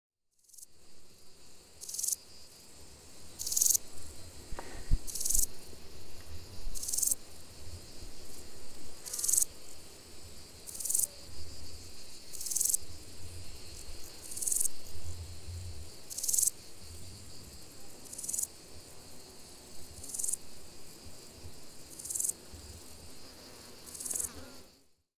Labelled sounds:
Iberian Straw Grasshopper (Euchorthippus chopardi)
- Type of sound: calling song
- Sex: male
- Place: Conca de Barberà (near Vimbodí i Poblet), Tarragona, Catalonia, Spain
- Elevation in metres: 550
- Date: 2009-07-19 12:00